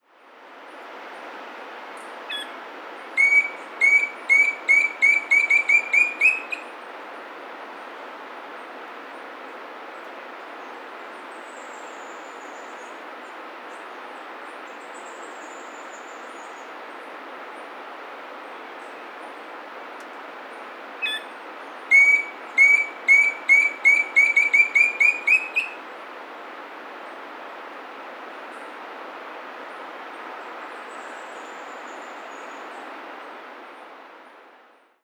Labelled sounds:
Chestnut-naped Antpitta (Grallaria nuchalis)
- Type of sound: song
- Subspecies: nuchalis
- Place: Guango Lodge, Napo province, Ecuador
- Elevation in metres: 2700
- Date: 2015-02-25 18:00
- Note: In bamboos inside mountain slope semi-open forest (Guango lodge trail). Sennheiser ME66 +FEL 3.5 MX + Sony M10; high-pass filter (1500Hz, 6dB)